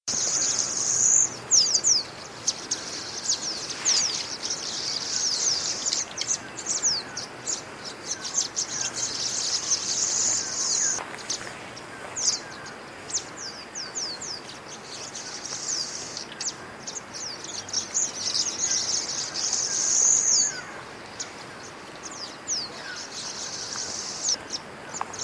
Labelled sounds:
Blue-and-white Swallow (Pygochelidon cyanoleuca)
- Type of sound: call
- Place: Rangel, Mérida, Venezuela
- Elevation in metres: 3600
- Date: 2009-02-02 10:00